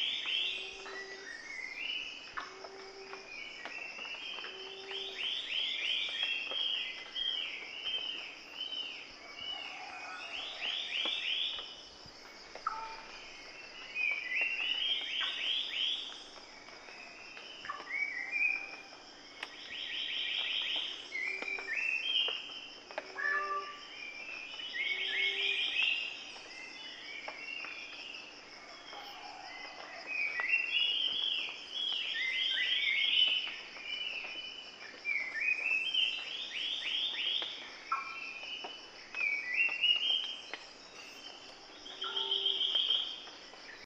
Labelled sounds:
White-necked Myna (Streptocitta albicollis)
- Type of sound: call